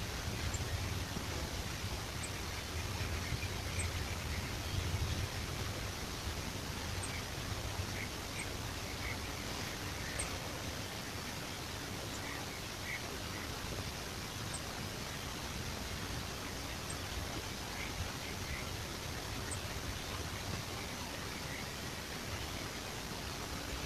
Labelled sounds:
Cirl Bunting (Emberiza cirlus)